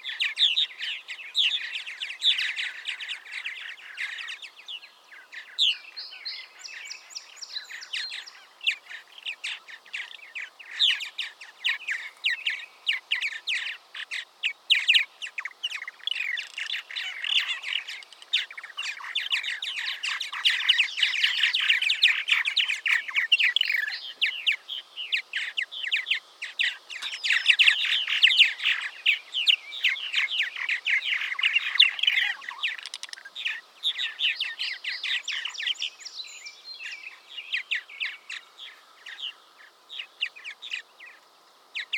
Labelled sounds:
Purple Martin (Progne subis)